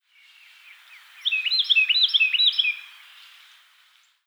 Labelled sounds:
Carolina Wren (Thryothorus ludovicianus)
- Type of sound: song
- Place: Lamar Community College Woods, Prowers Co., Colorado, United States
- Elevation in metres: 1100
- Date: 2017-02-18 08:03
- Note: A Carolina Wren singing at the south end of the Willow Creek Nature Trail. The species is a bit beyond its normal range here. Note this is the bird as in XC356084